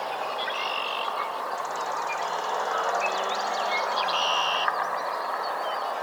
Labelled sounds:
Swamp Sparrow (Melospiza georgiana)
- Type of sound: song
- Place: Battelle Darby Metro Park - Wetlands, United States
- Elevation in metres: 280
- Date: 2018-05-06 08:30